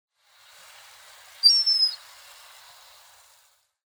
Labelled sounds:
Ring-billed Gull (Larus delawarensis)
- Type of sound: flight call
- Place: Jetty Park, Port Canaveral, Florida, United States
- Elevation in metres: 0
- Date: 2014-01-08 07:42